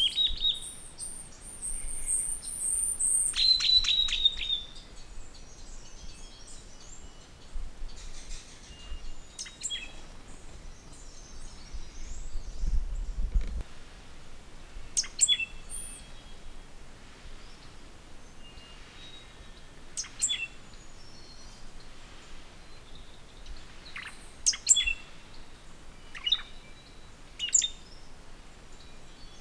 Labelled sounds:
Large-footed Finch (Pezopetes capitalis)